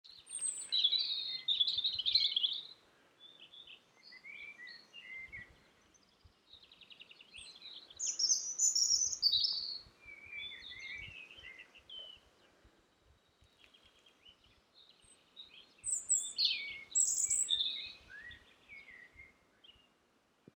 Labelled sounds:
European Robin (Erithacus rubecula)
- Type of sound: song
- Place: Oggebbio, Provincia del Verbano-Cusio-Ossola, Piemonte, Italy
- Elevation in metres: 1200
- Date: 2017-05-25 13:00